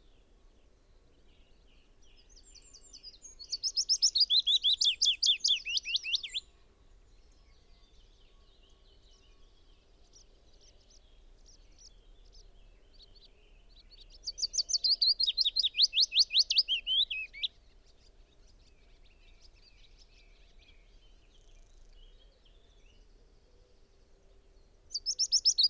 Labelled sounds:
Willow Warbler (Phylloscopus trochilus)
- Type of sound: song